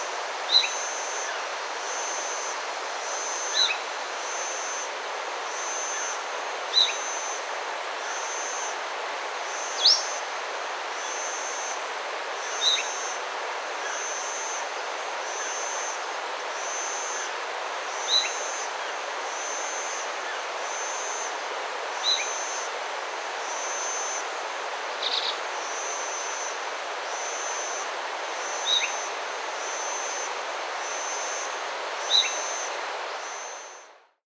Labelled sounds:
Thick-billed Euphonia (Euphonia laniirostris)
- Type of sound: call
- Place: Rio Claro, Doradal, Antioquia, Colombia
- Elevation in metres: 400
- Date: 2018-07-11 14:30